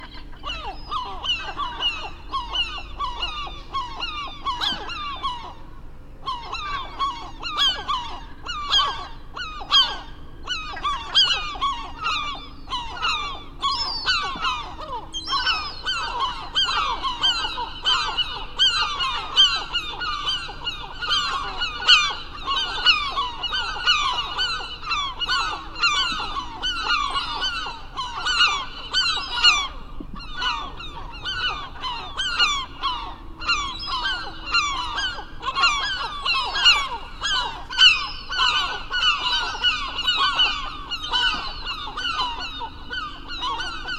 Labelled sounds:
European Herring Gull (Larus argentatus)
- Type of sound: call
- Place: Le Lenigo (near Le Croisic), Loire-Atlantique, Pays de la Loire, France
- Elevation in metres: 0
- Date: 2016-07-30 07:00
- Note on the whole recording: Recorded with Tascam DR05 and amplified parabole Wildtronics, mono model - Normalized with Audacity - 44 - LE CROISIC, port - Sea side, on rocks - 01/08/2016 6h34 AM. Adults crying and youngs, acute spitch